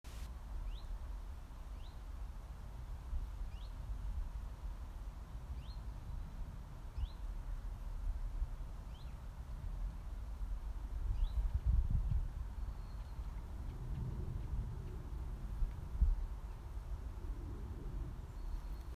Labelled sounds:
Common Chiffchaff (Phylloscopus collybita)
- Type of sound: call
- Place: Uppsala, Arike Fyris, Sweden
- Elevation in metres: 10
- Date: 2019-09-26 12:00